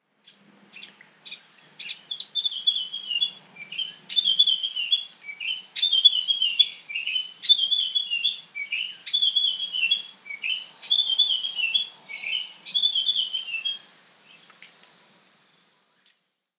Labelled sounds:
Large-billed Gerygone (Gerygone magnirostris)
- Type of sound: song
- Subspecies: cairnsensis
- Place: Cattana Wetlands, Queensland, Australia
- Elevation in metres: 10
- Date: 2017-01-22 08:00